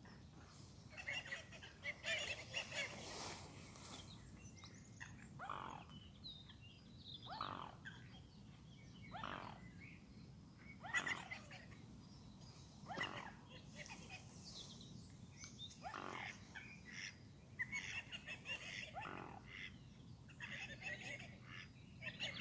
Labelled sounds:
Common Pochard (Aythya ferina)